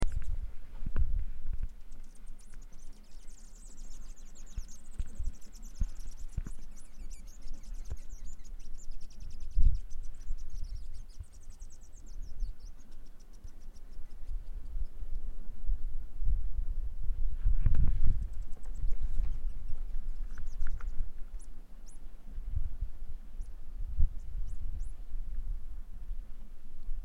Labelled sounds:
Green-headed Hillstar (Oreotrochilus stolzmanni)
- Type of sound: call
- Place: Lagunillas 39 km W of Zumba, Loja, Ecuador
- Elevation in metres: 3450
- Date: 2009-06-23 13:10
- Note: natural vocalization, 2 males active around a female